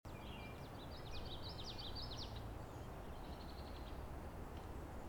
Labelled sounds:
Common Yellowthroat (Geothlypis trichas)
- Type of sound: song
- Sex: male
- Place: Thacker Regional Park (near Hope), Fraser Valley, British Columbia, Canada
- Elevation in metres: 60
- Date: 2020-05-02 18:00